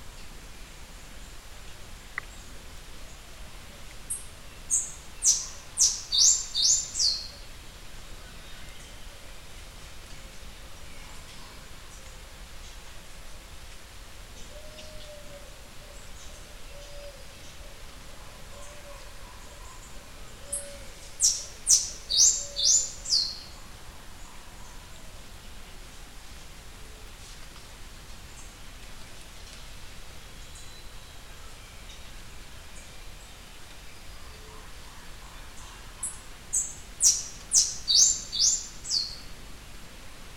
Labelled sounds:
Rusty-crowned Ground Sparrow (Melozone kieneri)
- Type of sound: song